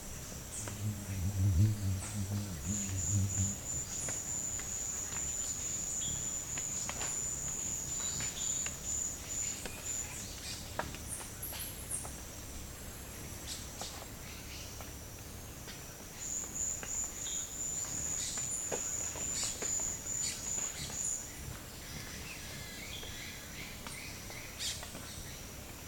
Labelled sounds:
Short-billed Honeycreeper (Cyanerpes nitidus)